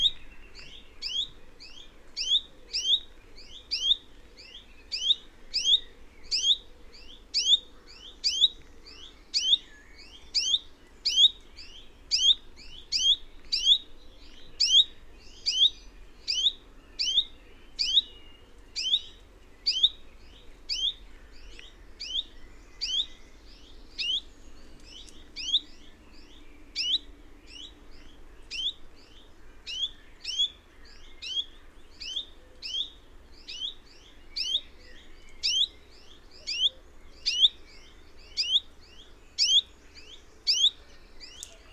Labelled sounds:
Common Chiffchaff (Phylloscopus collybita)
- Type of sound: call
- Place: Melsen, nature reserve "De Putten" East Flanders, Belgium
- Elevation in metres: 10
- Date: 2017-05-20 20:59